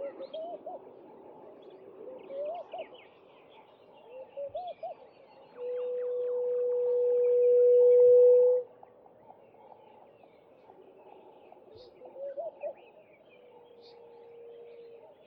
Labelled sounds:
Buff-spotted Flufftail (Sarothrura elegans)